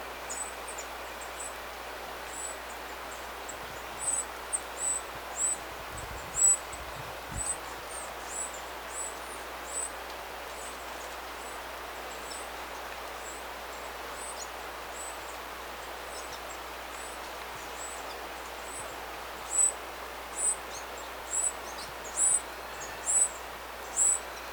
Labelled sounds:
Golden-crowned Tanager (Iridosornis rufivertex)
- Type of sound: call